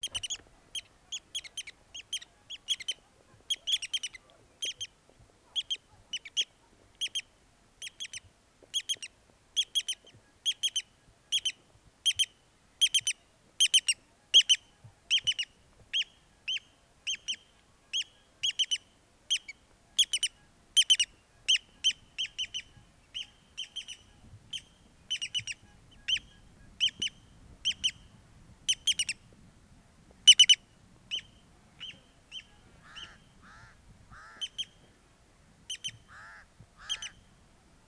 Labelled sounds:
White-crowned Lapwing (Vanellus albiceps)
- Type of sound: alarm call
- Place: Irikiri, fleuve Niger, Guinea
- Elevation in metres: 360
- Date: 2022-06-19 17:00